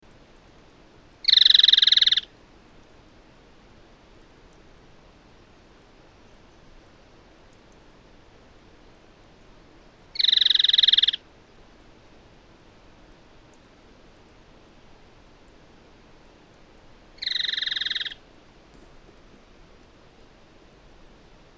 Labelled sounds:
Trilling Tapaculo (Scytalopus parvirostris)
- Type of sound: call
- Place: Carrizales, Abra Malaga Area, Cusco, Peru
- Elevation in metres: 3500
- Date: 2011-03-24 07:25
- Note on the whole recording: natural vocalization; calls from a male bird